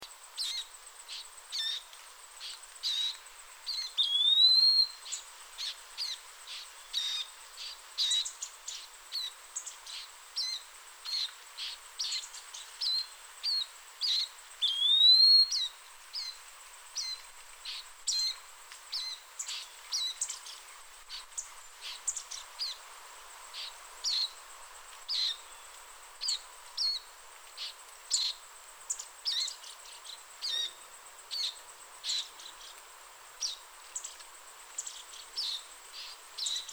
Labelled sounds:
Eastern Wood Pewee (Contopus virens)
- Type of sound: begging call, call
- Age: juvenile
- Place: Brendan T Byrne SF, NJ, United States
- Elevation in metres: 40
- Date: 2013-07-29 16:15